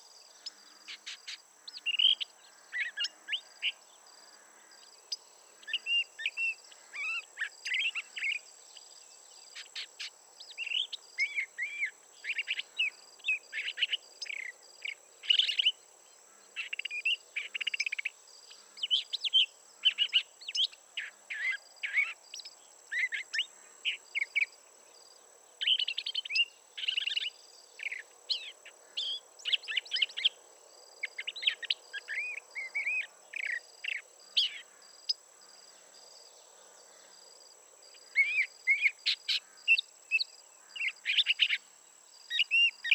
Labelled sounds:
Crissal Thrasher (Toxostoma crissale)